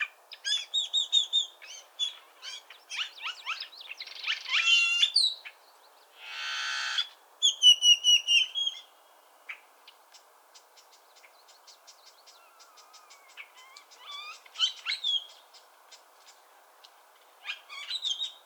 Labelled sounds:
Great-tailed Grackle (Quiscalus mexicanus)